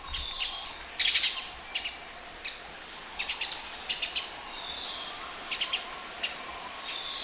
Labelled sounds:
Bornean Spiderhunter (Arachnothera everetti)
- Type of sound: call
- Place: Tabin Wildlife Preserve, Lahad Datu, Sabah, Malaysia
- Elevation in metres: 280
- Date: 2013-08-24 07:00